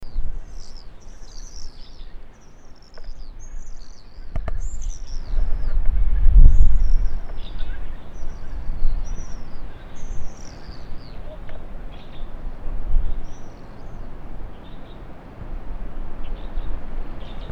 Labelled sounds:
Malagasy Black Swift (Apus balstoni)
- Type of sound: call
- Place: Antsiranana Urban, Antsiranana Province, Madagascar
- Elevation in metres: 2
- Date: 2020-08-19 08:30
- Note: Group of ~20 birds, flying over the mangroves and beach. Mostly silent but occasionally forming a flock, and calling together, as in this recording